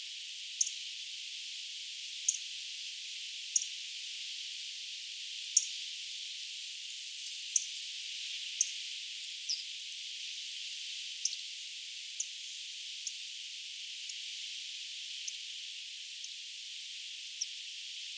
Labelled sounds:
Yellowhammer (Emberiza citrinella)
- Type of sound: call
- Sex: male
- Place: Gedser Odde, Gedser Point, most southern point of Scandinavia, Denmark
- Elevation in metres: 8
- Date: 2019-03-02 09:12
- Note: Volume increase and high pass filter applied using Audacity. Three males sit then take off and migrated